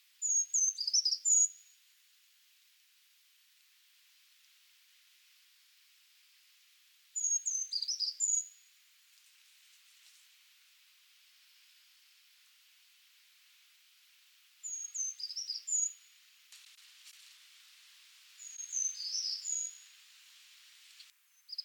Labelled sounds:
Brown Creeper (Certhia americana)